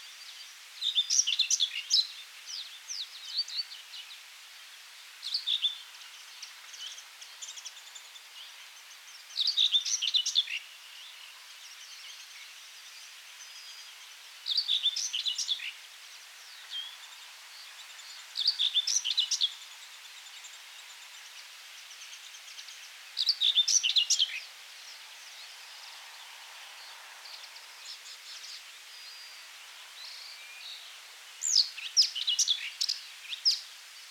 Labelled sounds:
Common Whitethroat (Curruca communis)
- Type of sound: song